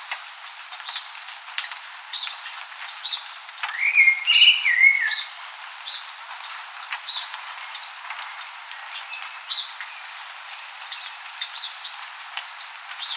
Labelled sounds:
Common Blackbird (Turdus merula)
- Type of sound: song